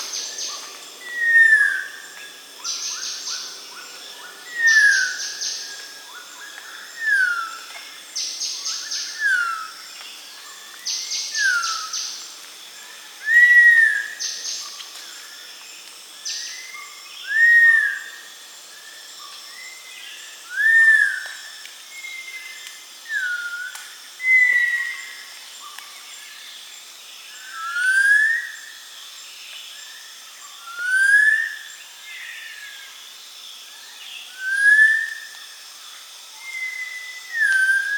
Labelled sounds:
Rufous-tailed Shama (Copsychus pyrropygus)
- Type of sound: song
- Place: Panti Bird Sanctuary, Johor, Malaysia
- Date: 2020-03-13 08:15
- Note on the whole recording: Same indivudual as XC534597